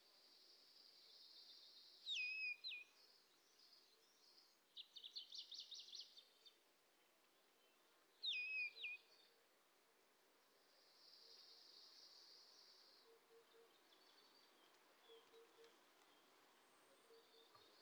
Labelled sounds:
Grey-winged Blackbird (Turdus boulboul)
- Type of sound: call